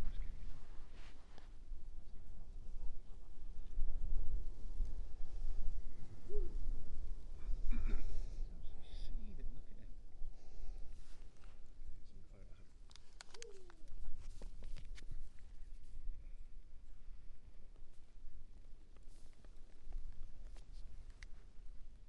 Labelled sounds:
Pharaoh Eagle-Owl (Bubo ascalaphus)
- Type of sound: song